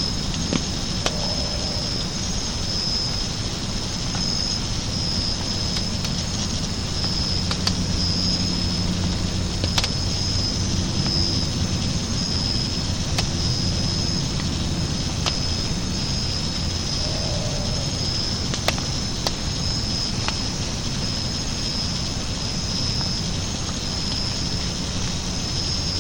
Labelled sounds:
Great Potoo (Nyctibius grandis)
- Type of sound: song